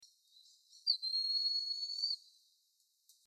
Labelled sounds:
Broad-winged Hawk (Buteo platypterus)
- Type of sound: call
- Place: Mejicanos, San Salvador, San Salvador, El Salvador
- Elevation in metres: 750
- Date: 2013-01-11 10:00